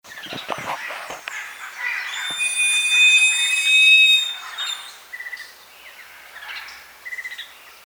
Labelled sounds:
Great Black Hawk (Buteogallus urubitinga)
- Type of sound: call
- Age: juvenile
- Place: Cristalino Jungle Lodge, Alta Floresta, Mato Grosso, Brazil
- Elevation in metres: 260
- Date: 2018-10-14 09:30
- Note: About 30ft away near edge of river